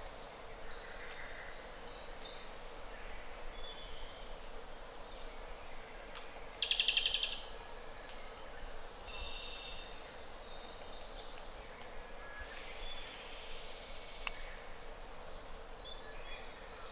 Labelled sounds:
Japanese Robin (Larvivora akahige)
- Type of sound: song